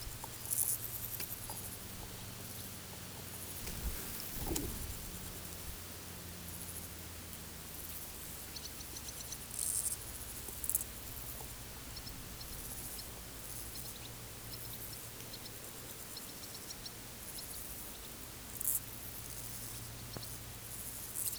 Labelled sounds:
Meadow Grasshopper (Pseudochorthippus parallelus)